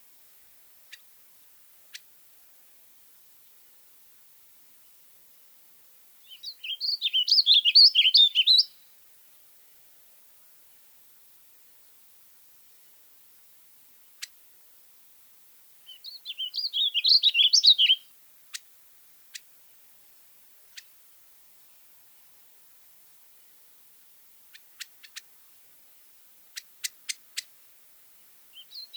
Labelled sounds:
Warbling Vireo (Vireo gilvus)